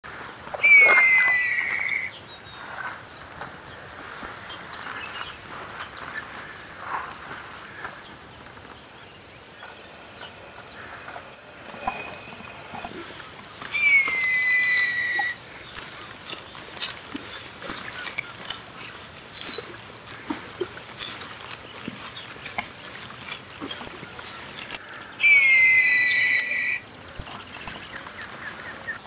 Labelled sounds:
Savanna Hawk (Buteogallus meridionalis)
- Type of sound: alarm call, song
- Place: Reserva do Setor Sítio de Recreio Caraíbas-Goiânia, Goiás, Brazil
- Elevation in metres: 750
- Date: 2018-01-10 06:11